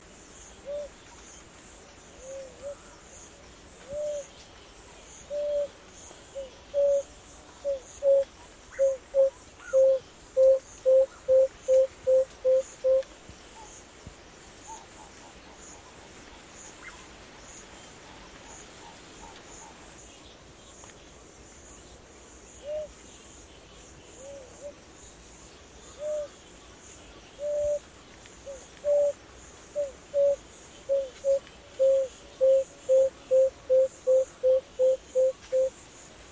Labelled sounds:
Blue-spotted Wood Dove (Turtur afer)
- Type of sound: song
- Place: Assouindé, Sud-Comoé, Ivory Coast
- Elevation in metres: 10
- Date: 2016-02-14 10:00